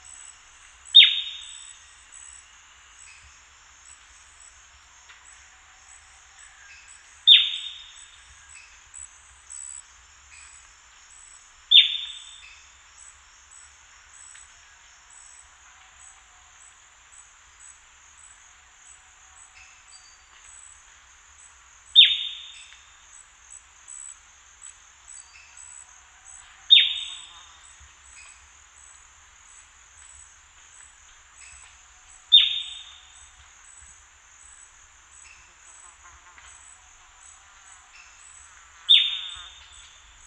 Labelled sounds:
Rufous-capped Antthrush (Formicarius colma)
- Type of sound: call